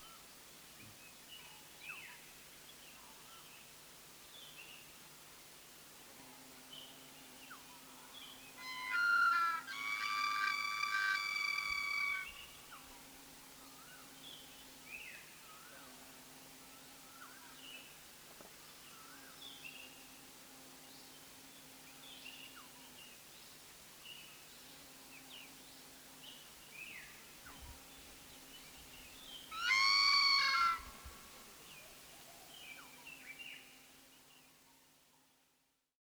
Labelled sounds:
White-shouldered Ibis (Pseudibis davisoni)
- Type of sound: call